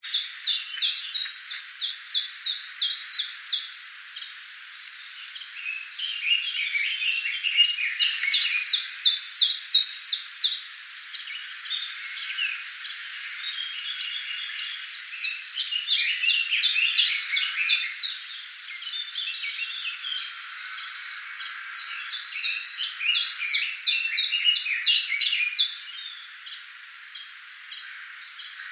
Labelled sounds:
Common Chiffchaff (Phylloscopus collybita)
- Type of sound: song
- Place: Montardon, Pyrénées-Atlantiques, Aquitaine, France
- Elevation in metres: 200
- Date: 2013-06-14 09:30